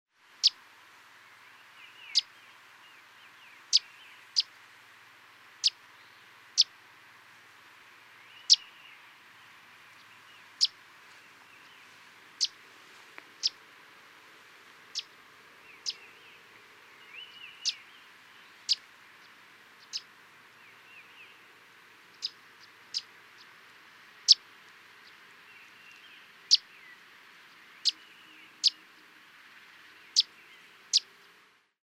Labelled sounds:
Tickell's Leaf Warbler (Phylloscopus affinis)
- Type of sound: call
- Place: Kanda Shan pass, Nangqian, Qinghai, China
- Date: 2019-07-13 11:00